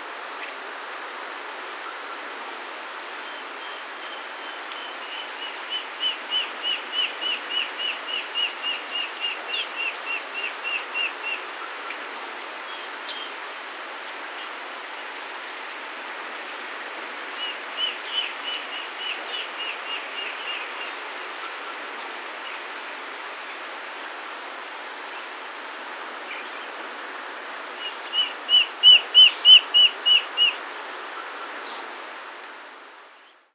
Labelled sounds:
Wrentit (Chamaea fasciata)
- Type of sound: song